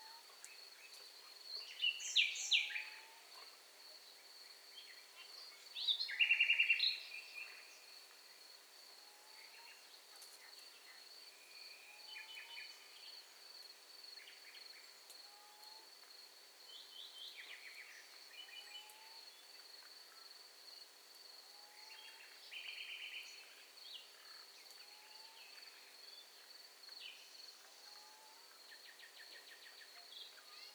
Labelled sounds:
Common Nightingale (Luscinia megarhynchos)